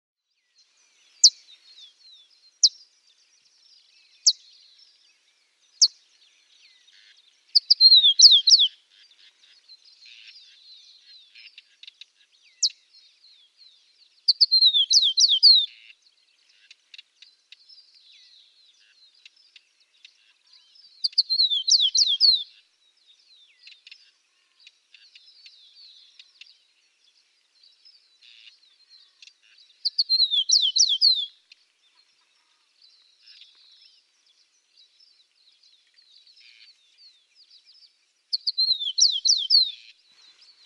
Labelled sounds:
Rufous-collared Sparrow (Zonotrichia capensis)
- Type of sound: call, song
- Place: Laguna Sofia, Puerto Natales, XII Región, Chile
- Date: 2018-12-13 07:00